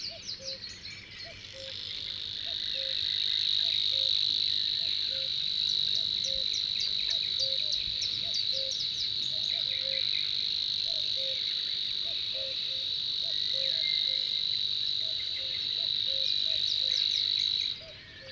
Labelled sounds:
Savi's Warbler (Locustella luscinioides)
- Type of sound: song
- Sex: male
- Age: adult
- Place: Arrondissement de Commercy (near Lachaussée), Meuse, Grand Est, France
- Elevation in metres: 220
- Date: 2023-06-02 21:30
- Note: +3dB